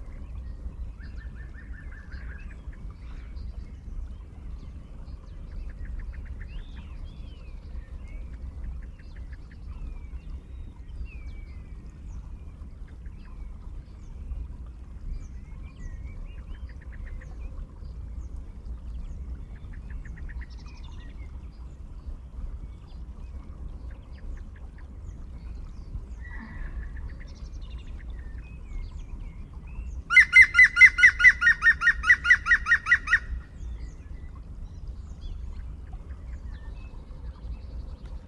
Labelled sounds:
European Green Woodpecker (Picus viridis)
- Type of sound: song